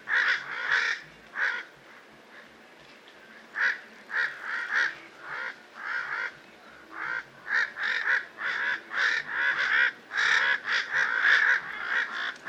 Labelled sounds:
Chihuahuan Raven (Corvus cryptoleucus)
- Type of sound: call